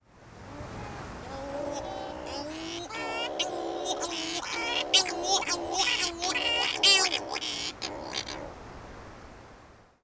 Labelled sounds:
Cory's Shearwater (Calonectris borealis)
- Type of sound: call
- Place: Povoação, São Miguel, Açores, Portugal
- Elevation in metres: 1
- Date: 2015-07-06 23:00